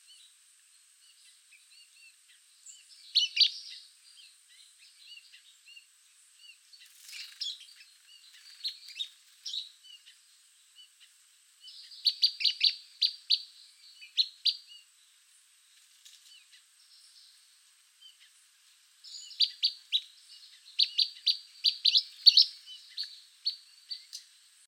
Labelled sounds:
Northern Tufted Flycatcher (Mitrephanes phaeocercus)
- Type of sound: call